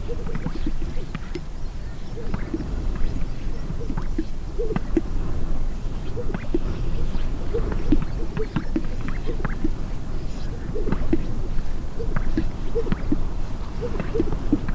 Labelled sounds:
Sage Grouse (Centrocercus urophasianus)
- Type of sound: song